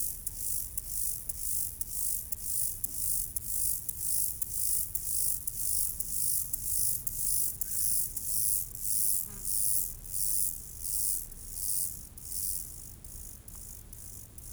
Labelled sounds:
Chorthippus mollis
- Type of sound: full song